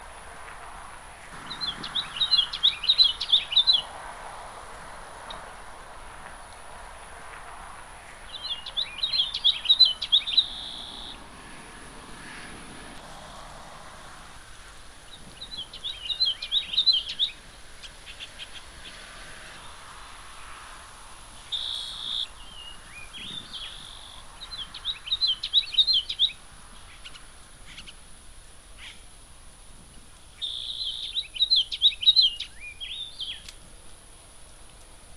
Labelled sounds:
Altamira Yellowthroat (Geothlypis flavovelata)
- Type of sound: song
- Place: Tampico area, Vera Cruz, Mexico
- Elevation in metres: 0
- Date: 2000-06-08 17:00
- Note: ID certainty 100%. (Archiv. tape 105 side A track 28 seq. A)